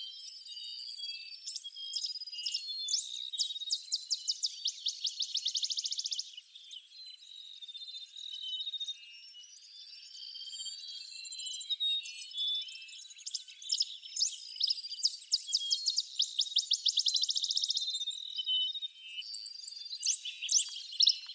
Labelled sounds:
Botteri's Sparrow (Peucaea botterii)
- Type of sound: dawn song